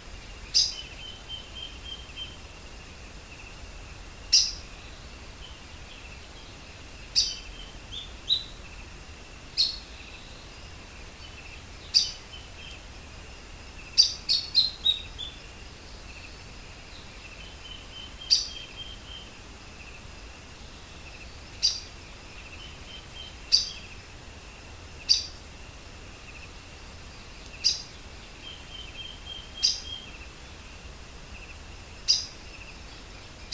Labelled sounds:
Rufous-breasted Leaftosser (Sclerurus scansor)